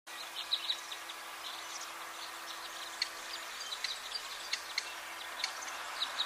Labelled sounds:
Black Redstart (Phoenicurus ochruros)
- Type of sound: call
- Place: refugio de la serpiente, estepa, Sevilla, Andalucía, Spain
- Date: 2015-12-21